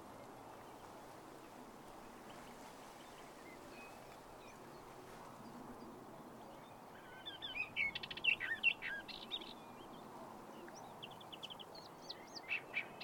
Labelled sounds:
Western Orphean Warbler (Curruca hortensis)
- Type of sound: song